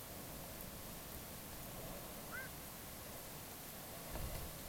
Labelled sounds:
Black-crowned Night Heron (Nycticorax nycticorax)
- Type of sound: nocturnal flight call
- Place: EIN Alta Garrotxa - Cingles de Gitarriu, Spain
- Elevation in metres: 950
- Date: 2020-08-31 01:17
- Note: NFCGarrotxa2020. AM5. Recorded with Audiomoth+parabollic dish. No sound filtering or any other modifications. Habitat: Mountain pass in open mixed eurosiberian forest